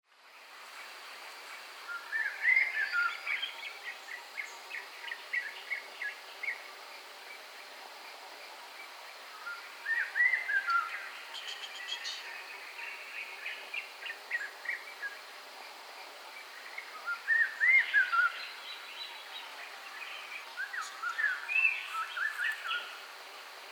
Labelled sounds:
Rwenzori Hill Babbler (Sylvia atriceps)
- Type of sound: song
- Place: Ruhija, Bwindi Impenetrable Forest, Kisoro, Western Region, Uganda
- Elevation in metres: 2400
- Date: 2015-02-26 10:09